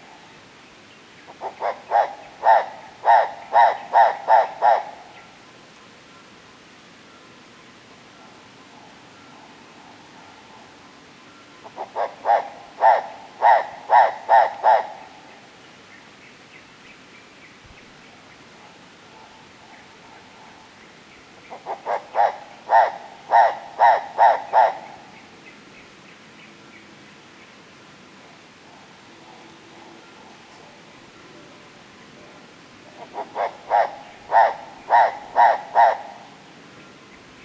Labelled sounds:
Hartlaub's Turaco (Tauraco hartlaubi)
- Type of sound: song